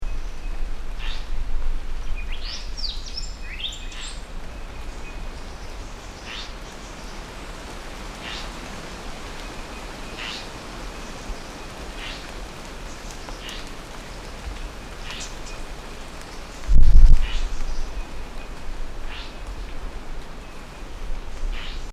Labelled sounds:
Golden Bowerbird (Prionodura newtoniana)
- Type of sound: call
- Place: Mt Lewis, Atherton Tableland, Qld, Australia
- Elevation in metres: 1000